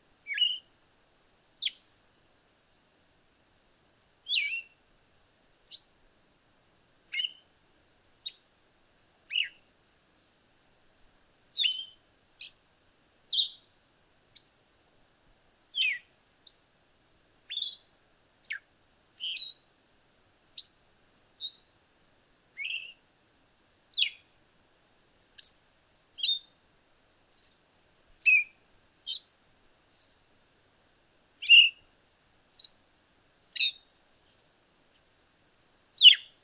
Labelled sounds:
Scaly Thrush (Zoothera dauma)
- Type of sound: song